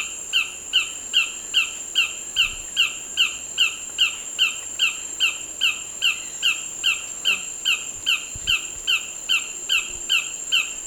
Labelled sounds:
Choco Tapaculo (Scytalopus chocoensis)
- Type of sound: song